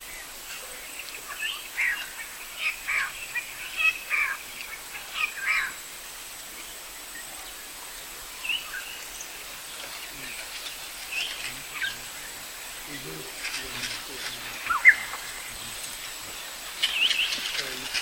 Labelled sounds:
Grey Friarbird (Philemon kisserensis)
- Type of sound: call, song
- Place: Leti Moa Lakor, Maluku Barat Daya, Maluku, Indonesia
- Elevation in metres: 90
- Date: 2014-10-14 16:30